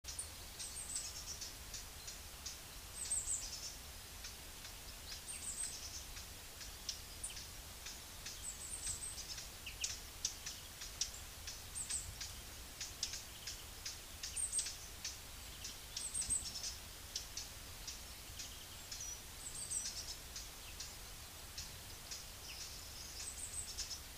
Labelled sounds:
Eurasian Blackcap (Sylvia atricapilla)
- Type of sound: call
- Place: arroyo algarbe, hinojos, huelva, andalucía, Spain
- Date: 2016-01-14